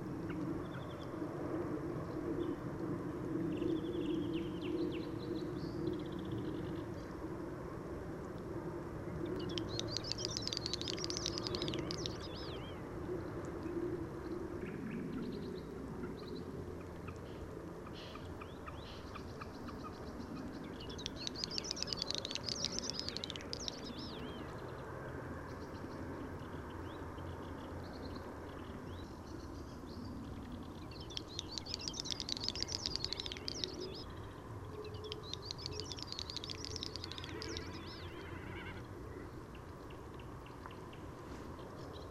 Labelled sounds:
Great Snipe (Gallinago media)
- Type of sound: song